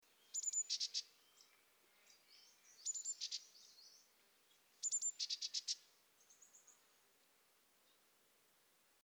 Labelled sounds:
Green-backed Tit (Parus monticolus)
- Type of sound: call
- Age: adult
- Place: 木鱼, Hubei Province Shen Nongjia NR, China
- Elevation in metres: 1400
- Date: 2023-05-15 06:13